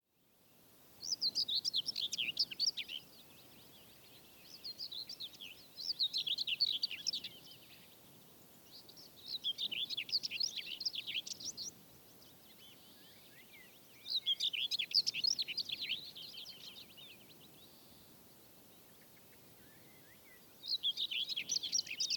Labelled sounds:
Common Whitethroat (Curruca communis)
- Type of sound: song
- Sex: male
- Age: adult
- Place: Korssund, Fjaler, Vestland, Norway
- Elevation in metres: 10
- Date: 2021-06-04 09:30
- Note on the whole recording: Three males singing in the area